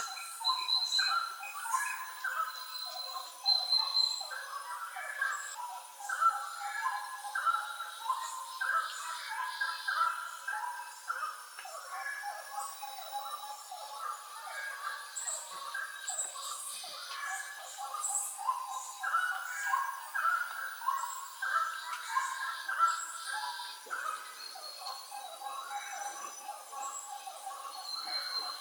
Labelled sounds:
Grey-cowled Wood Rail (Aramides cajaneus)
- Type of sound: song